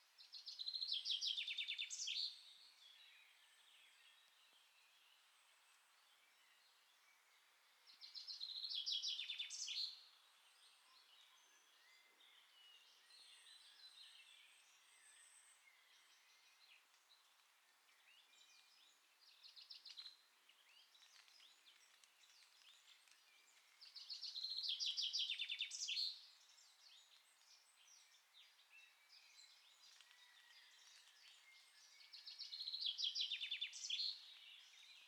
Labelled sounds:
Common Chaffinch (Fringilla coelebs)
- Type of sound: song
- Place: Huldenberg, Vlaams-Brabant, Vlaanderen, Belgium
- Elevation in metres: 10
- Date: 2018-05-13 10:00